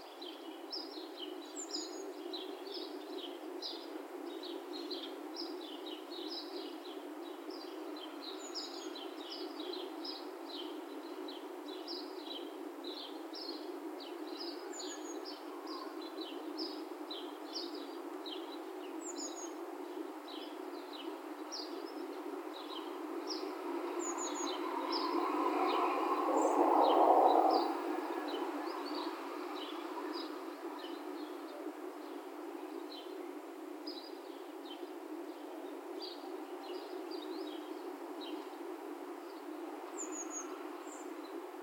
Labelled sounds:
House Sparrow (Passer domesticus)